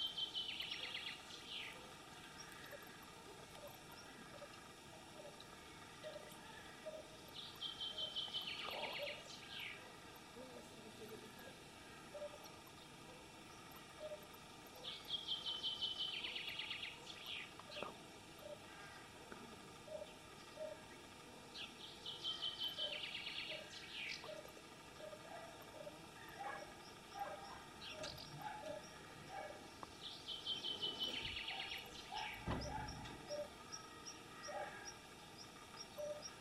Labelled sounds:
Common Chaffinch (Fringilla coelebs)
- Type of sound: song